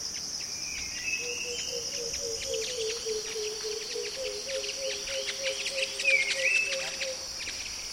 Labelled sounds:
Bay Coucal (Centropus celebensis)
- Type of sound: call
- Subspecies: celebensis
- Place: Tangkoko Nature Reserve, Sulawesi, Indonesia
- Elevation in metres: 10
- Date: 2013-09-19 06:30